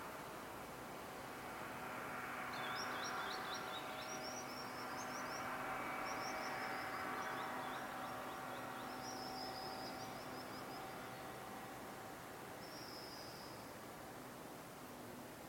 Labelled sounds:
Green Sandpiper (Tringa ochropus)
- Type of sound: call, flight call, nocturnal flight call
- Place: Bidasoaldea (near Hondarribia), Gipuzkoa, Euskadi, Spain
- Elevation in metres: 10
- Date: 2021-09-07 00:30